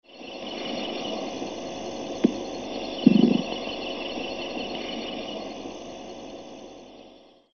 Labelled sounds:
White-winged Nightjar (Eleothreptus candicans)
- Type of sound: song
- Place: Mbaracayú, Canindeyu, Paraguay
- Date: 2000-12-10